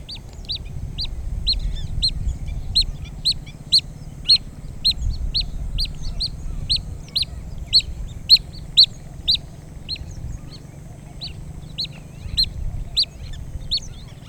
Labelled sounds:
Black-winged Stilt (Himantopus himantopus)
- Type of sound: alarm call
- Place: Hanchinal, Bijapur, Karnataka, India
- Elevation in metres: 550
- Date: 2019-12-27 07:41